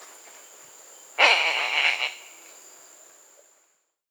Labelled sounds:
Black-collared Hawk (Busarellus nigricollis)
- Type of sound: flight call
- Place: Reserva Natural Palmarí, Rio Javarí, AM, Brazil
- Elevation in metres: 80
- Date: 2020-10-04 08:30